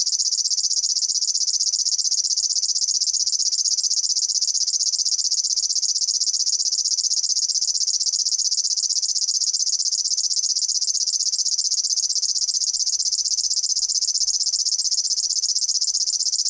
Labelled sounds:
River Warbler (Locustella fluviatilis)
- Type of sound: song